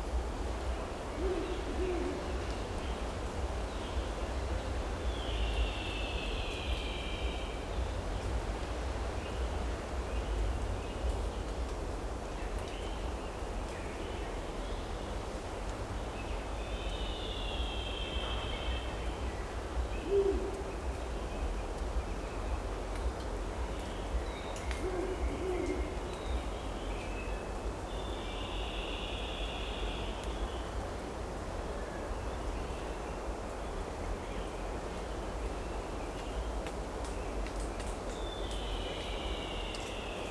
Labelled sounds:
Ural Owl (Strix uralensis)